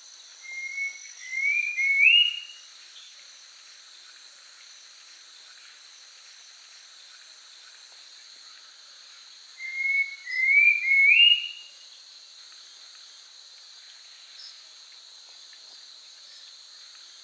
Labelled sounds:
Fraser's Rufous Thrush (Stizorhina fraseri)
- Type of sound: song